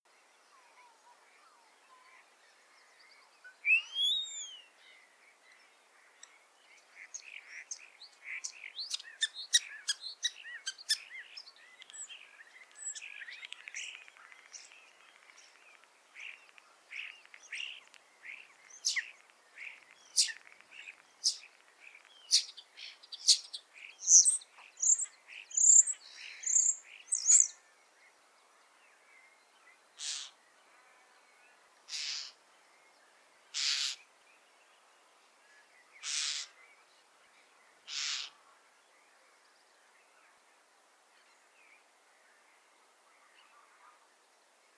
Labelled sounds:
Common Starling (Sturnus vulgaris)
- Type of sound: imitation, song
- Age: adult
- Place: Oosterend Terschelling, Terschelling, Friesland, Netherlands
- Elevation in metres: 0
- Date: 2017-05-13 08:00